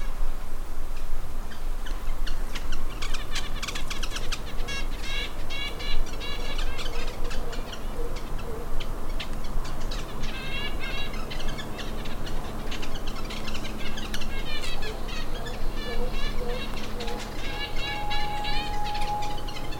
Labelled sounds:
Red-breasted Nuthatch (Sitta canadensis)
- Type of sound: call